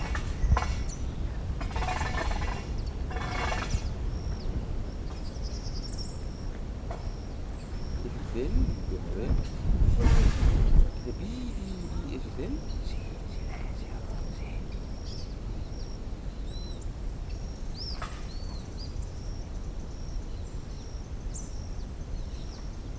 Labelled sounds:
Rufous-thighed Kite (Harpagus diodon)
- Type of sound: song